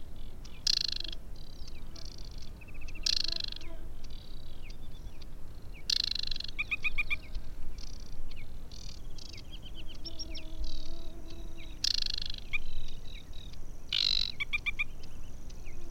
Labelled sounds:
Aquatic Warbler (Acrocephalus paludicola)
- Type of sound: song